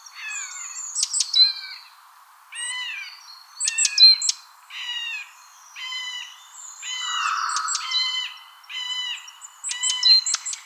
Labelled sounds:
Middle Spotted Woodpecker (Dendrocoptes medius)
- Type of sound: song
- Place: Region Hannover (near Wichtringhausen), Niedersachsen, Germany
- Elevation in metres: 70
- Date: 2021-02-20 12:30